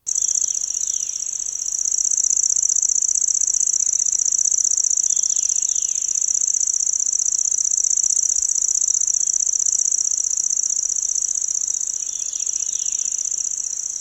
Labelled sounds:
Lanceolated Warbler (Locustella lanceolata)
- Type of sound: song
- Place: Huzhong, Daxinganling Diqu, Heilongjiang Sheng, China
- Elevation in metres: 900
- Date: 1988-05-31 05:00